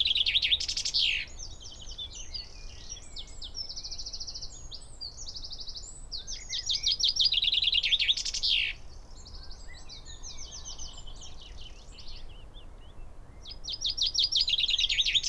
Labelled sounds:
Common Chaffinch (Fringilla coelebs)
- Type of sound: song